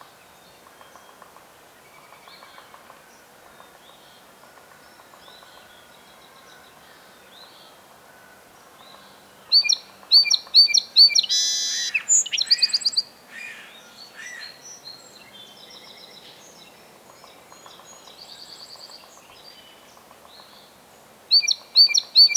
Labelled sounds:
Song Sparrow (Melospiza melodia)
- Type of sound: song